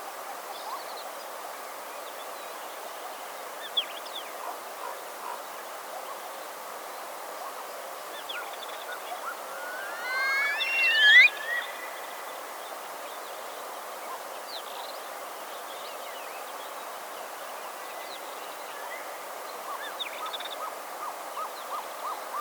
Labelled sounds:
Altai Snowcock (Tetraogallus altaicus)